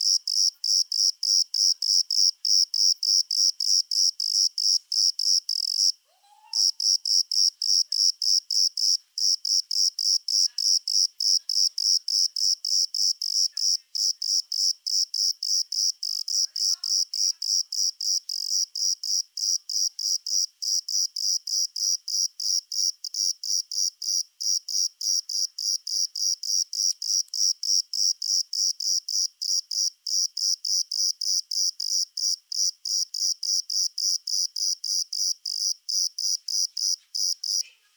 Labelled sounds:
Eumodicogryllus bordigalensis
- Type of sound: calling song